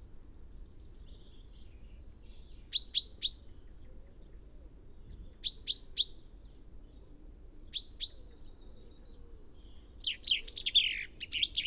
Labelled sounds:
Common Chaffinch (Fringilla coelebs)